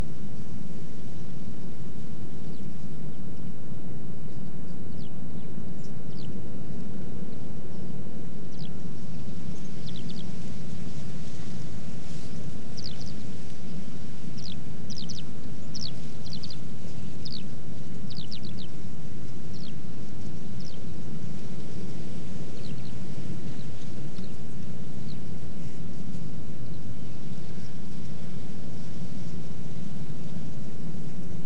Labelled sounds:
Eurasian Skylark (Alauda arvensis)
- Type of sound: flight call
- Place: Carne, Wexford, County Wexford, Ireland
- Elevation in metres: 0
- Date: 2022-10-18 07:30